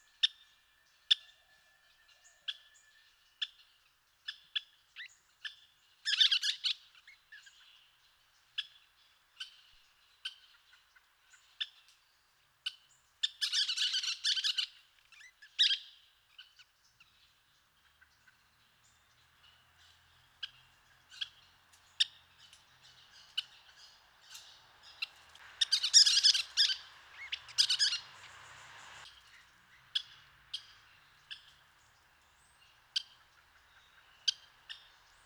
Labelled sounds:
Western Kingbird (Tyrannus verticalis)
- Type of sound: call
- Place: MEX, Oax, oaxaca Jardin Botanico, Mexico
- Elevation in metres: 1600
- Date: 2020-12-27 07:00